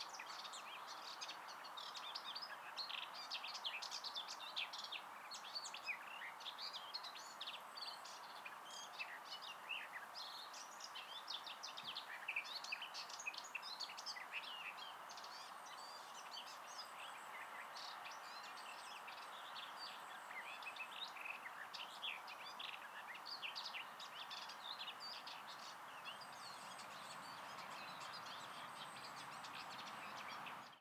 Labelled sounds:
Garden Warbler (Sylvia borin)
- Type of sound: song